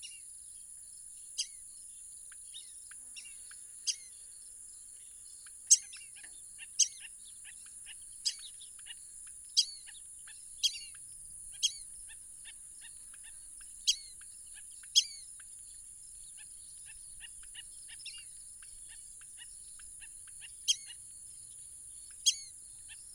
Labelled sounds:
Black-bellied Whistling Duck (Dendrocygna autumnalis)
- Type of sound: alarm call